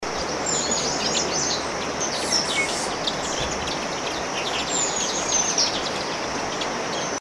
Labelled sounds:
Rufous-winged Fulvetta (Schoeniparus castaneceps)
- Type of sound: call
- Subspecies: castaneceps
- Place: Bhutan Wangdue Valley, Bhutan
- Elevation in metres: 1800
- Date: 2012-11-07 11:30